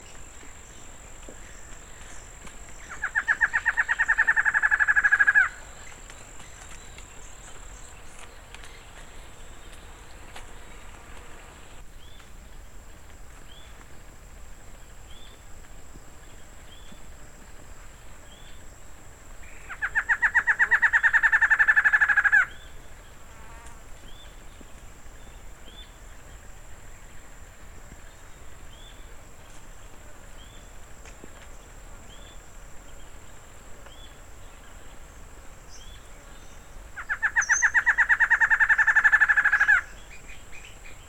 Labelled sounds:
Barred Antshrike (Thamnophilus doliatus)
- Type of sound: song
- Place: Canoabo area, Carabobo 200 -, Venezuela
- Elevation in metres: 300
- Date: 1997-12-23 09:30